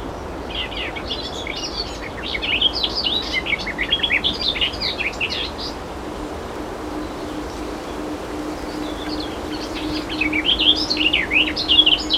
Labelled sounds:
Garden Warbler (Sylvia borin)
- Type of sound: song